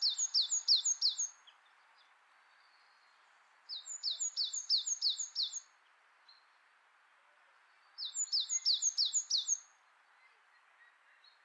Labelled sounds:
Coal Tit (Periparus ater)
- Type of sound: song